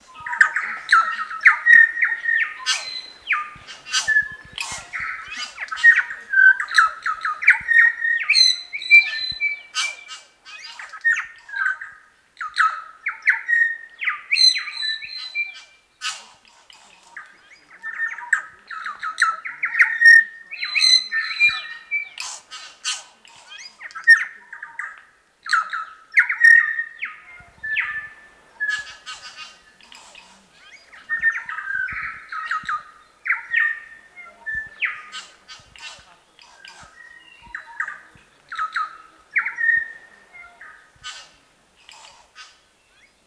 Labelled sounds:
New Zealand Bellbird (Anthornis melanura)
- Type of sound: song
- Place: Ulva Island, New Zealand
- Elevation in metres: 5
- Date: 2012-11-12 09:30